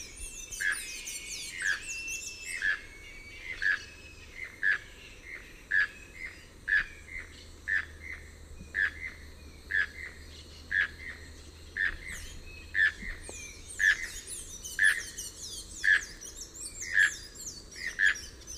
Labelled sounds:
Channel-billed Toucan (Ramphastos vitellinus)
- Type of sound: song